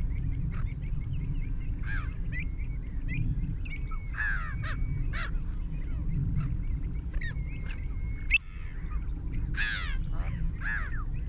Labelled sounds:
Black-headed Gull (Chroicocephalus ridibundus)
- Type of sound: call